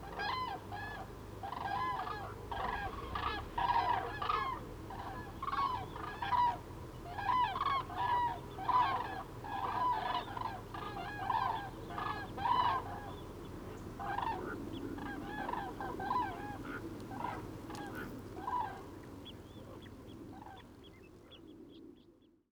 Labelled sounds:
Common Crane (Grus grus)